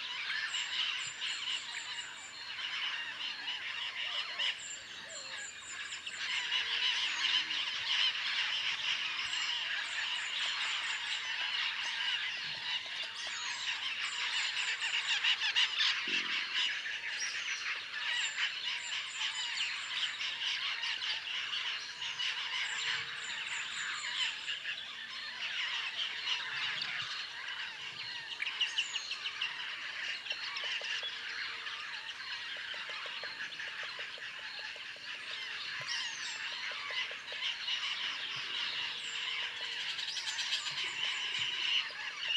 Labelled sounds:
White-fronted Amazon (Amazona albifrons)
- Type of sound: call